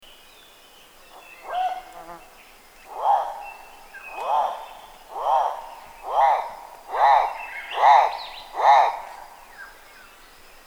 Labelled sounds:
Schalow's Turaco (Tauraco schalowi)
- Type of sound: song
- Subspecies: schalowi
- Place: Dzalanyama Forest Reserve, southern access road, Central Region, Malawi
- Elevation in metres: 1200
- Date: 2015-11-26 11:38